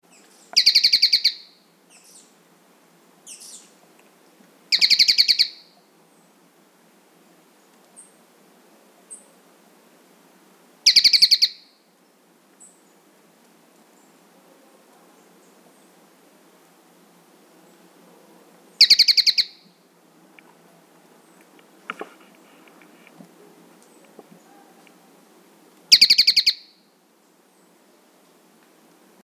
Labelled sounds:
Silvery-fronted Tapaculo (Scytalopus argentifrons)
- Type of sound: alarm call
- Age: adult
- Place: Parque Nacional Los Quetzales, Copey District, Dota, San José, Costa Rica
- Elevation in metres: 2870
- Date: 2019-07-31 14:30